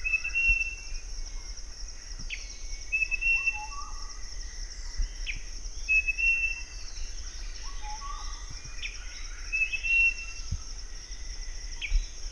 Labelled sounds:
Blackcap Illadopsis (Illadopsis cleaveri)